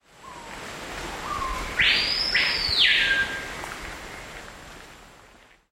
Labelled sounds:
Screaming Piha (Lipaugus vociferans)
- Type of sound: song
- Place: Rio Grande forest reserve, Bolívar, Venezuela
- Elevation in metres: 160
- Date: 2007-04-01 00:00